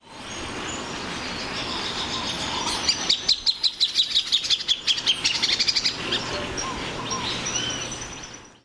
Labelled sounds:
Plain Thornbird (Phacellodomus inornatus)
- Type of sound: song
- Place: Los Llanos, Apure, Venezuela
- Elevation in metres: 90
- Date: 2010-01-17 00:00